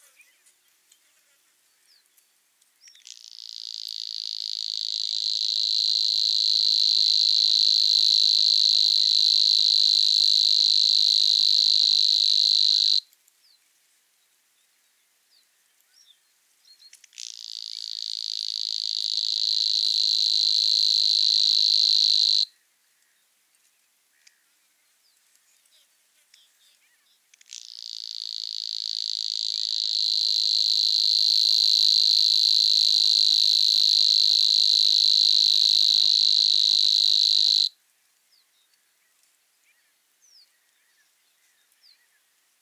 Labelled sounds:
Savi's Warbler (Locustella luscinioides)
- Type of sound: song